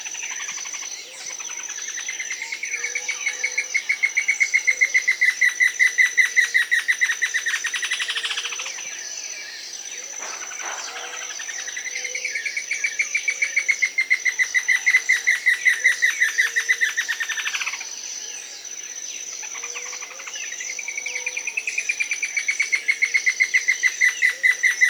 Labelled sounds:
Straight-billed Woodcreeper (Dendroplex picus)
- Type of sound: song
- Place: Mana Dulce, Cundinamarca, Colombia
- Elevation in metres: 380
- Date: 2020-04-11 05:30
- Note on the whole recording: same ind. as XC544565